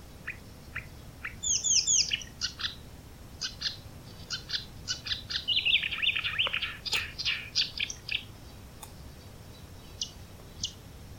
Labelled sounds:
Marsh Warbler (Acrocephalus palustris)
- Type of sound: song